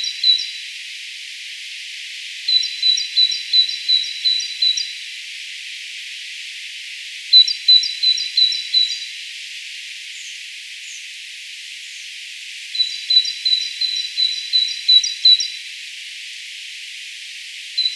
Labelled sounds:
Great Tit (Parus major)
- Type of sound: song